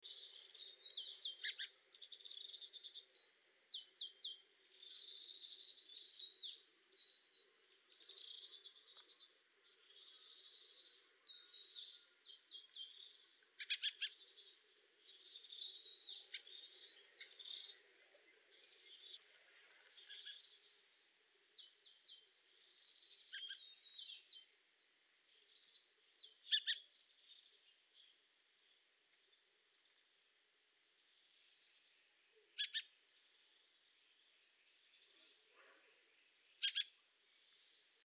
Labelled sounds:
Dusky Thrush (Turdus eunomus)
- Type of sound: call
- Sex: male
- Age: adult
- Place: Yexie, Songjiang, Shanghai, China
- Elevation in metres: 0
- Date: 2023-03-19 08:52